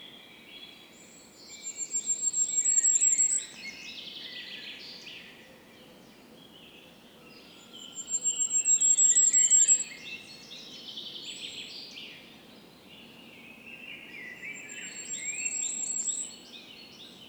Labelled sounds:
Common Firecrest (Regulus ignicapilla)
- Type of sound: song
- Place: Gmina Rydzyna (near Kąkolewo), Leszno County, Greater Poland Voivodeship, Poland
- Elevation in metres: 130
- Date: 2023-05-01 07:31